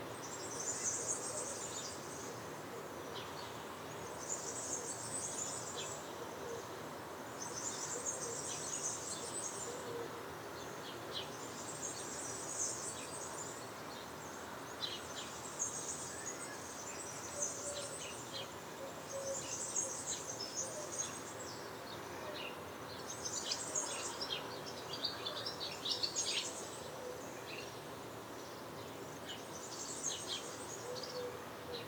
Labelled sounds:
European Serin (Serinus serinus)
- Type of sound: song